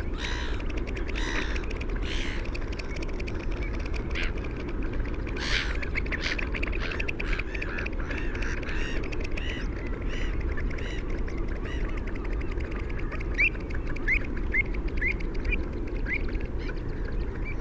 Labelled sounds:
Pied Avocet (Recurvirostra avosetta)
- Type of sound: call